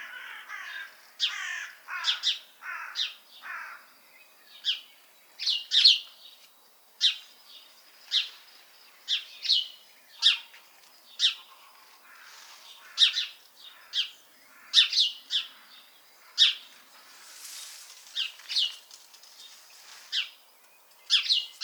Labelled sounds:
House Sparrow (Passer domesticus)
- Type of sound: song